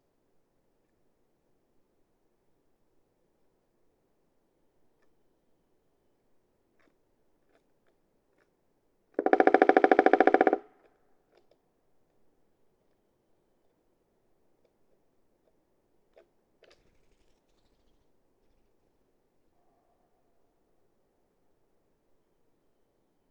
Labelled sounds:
Eurasian Three-toed Woodpecker (Picoides tridactylus)
- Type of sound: drumming